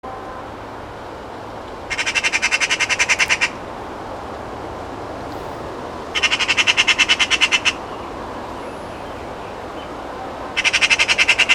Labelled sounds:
Eurasian Magpie (Pica pica)
- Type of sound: call
- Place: Cheboksary, gorod Cheboksary, Chuvashia, Russian Federation
- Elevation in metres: 170
- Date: 2015-06-08 09:00